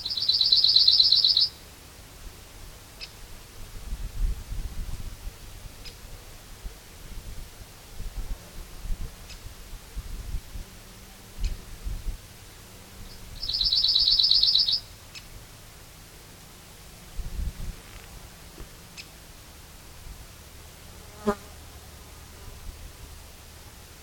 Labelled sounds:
Cirl Bunting (Emberiza cirlus)
- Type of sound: song